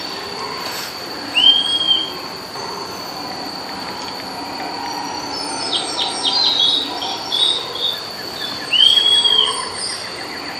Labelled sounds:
Rusty-margined Flycatcher (Myiozetetes cayanensis)
- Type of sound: call
- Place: Setor Samambaia, mata seca, perto da UFG-Agronomia, Goiânia-Goiás, Brazil
- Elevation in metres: 750
- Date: 2020-10-09 6:04